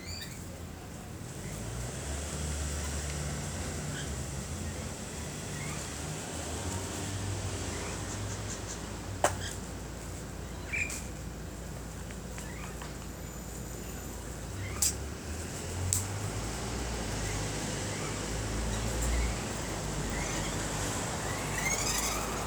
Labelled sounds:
Australian White Ibis (Threskiornis molucca)
- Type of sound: call